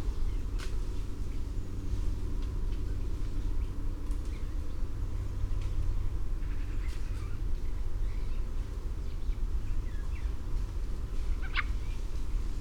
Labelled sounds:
Fieldfare (Turdus pilaris)